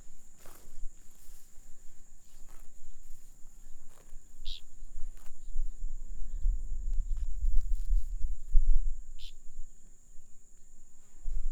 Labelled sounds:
Dickcissel (Spiza americana)
- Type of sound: song